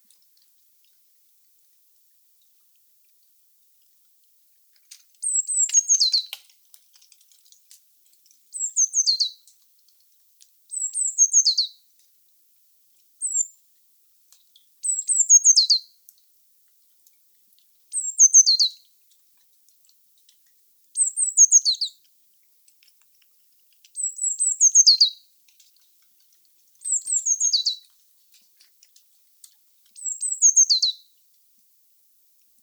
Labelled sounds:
Eurasian Blue Tit (Cyanistes caeruleus)